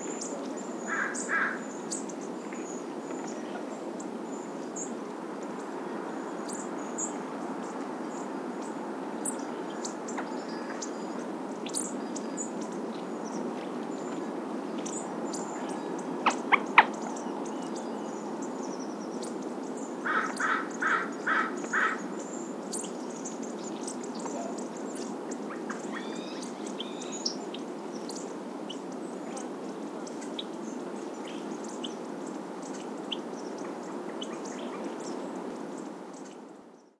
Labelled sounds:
Northern Flicker (Colaptes auratus)